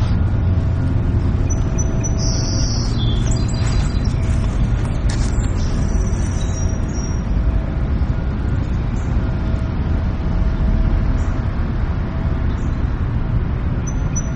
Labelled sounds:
Song Sparrow (Melospiza melodia)
- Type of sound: song